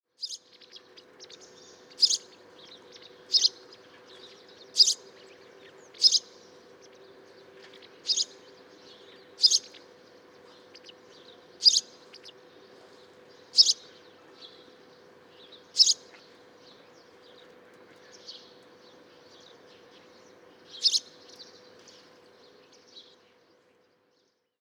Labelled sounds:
House Sparrow (Passer domesticus)
- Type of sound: song
- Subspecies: hyrcanus
- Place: Babolsar, Mazandaran Province, Iran
- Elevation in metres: -20
- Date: 2017-04-17 06:51